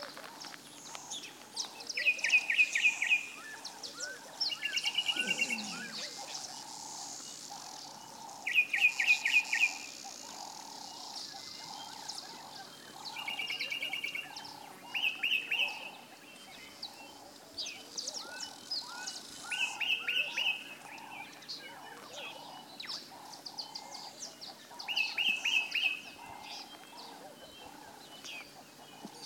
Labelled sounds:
Kalahari Scrub Robin (Cercotrichas paena)
- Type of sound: song